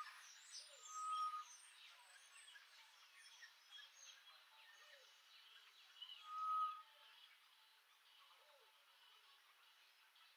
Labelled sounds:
Grey-headed Bushshrike (Malaconotus blanchoti)
- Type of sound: song